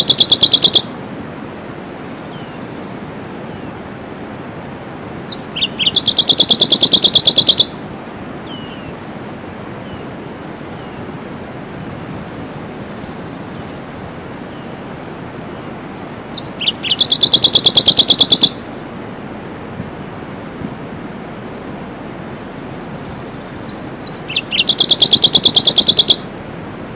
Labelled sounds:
Barratt's Warbler (Bradypterus barratti)
- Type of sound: call